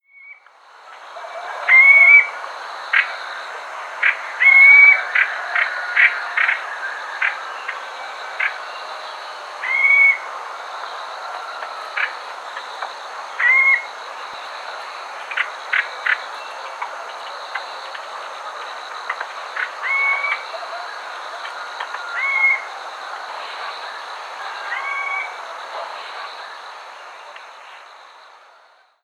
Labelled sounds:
Puff-throated Babbler (Pellorneum ruficeps)
- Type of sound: call
- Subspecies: mandellii
- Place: Back to Nature Eco Resort - Pokhara, Kaski, Gandaki Province, Nepal
- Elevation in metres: 1000
- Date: 2023-11-01 06:31